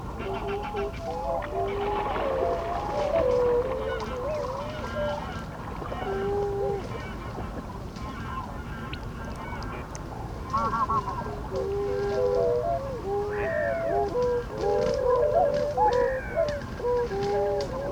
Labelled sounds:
Tundra Swan (Cygnus columbianus)
- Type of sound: call, nocturnal flight call, song
- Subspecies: bewickii
- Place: Arrondissement de Sarrebourg-Château-Salins (near Tarquimpol), Moselle, Grand Est, France
- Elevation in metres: 220
- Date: 2023-02-12 07:00